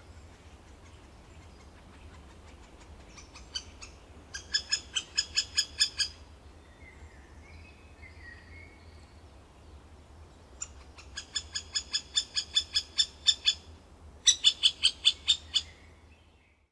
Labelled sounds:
Middle Spotted Woodpecker (Dendrocoptes medius)
- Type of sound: call